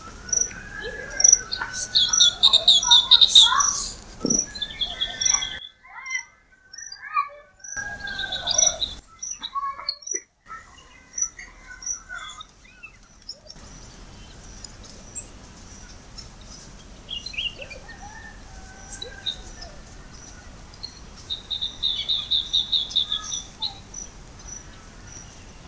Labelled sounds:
African Green Bee-eater (Merops viridissimus)
- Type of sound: call, song
- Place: University Campus, Maiduguri, Borno, Nigeria
- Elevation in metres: 340
- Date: 2020-11-11 16:00